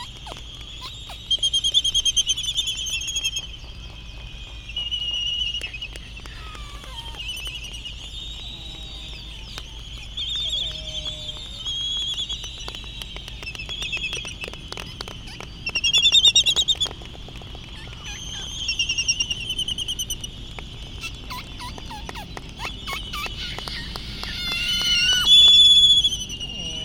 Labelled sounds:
Laysan Albatross (Phoebastria immutabilis)